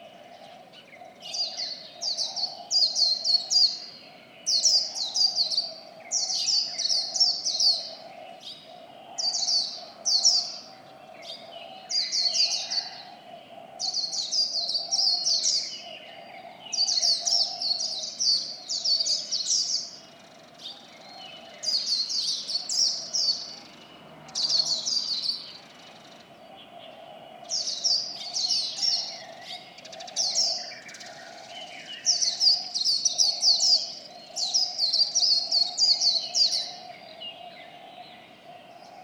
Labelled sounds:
Swinhoe's White-eye (Zosterops simplex)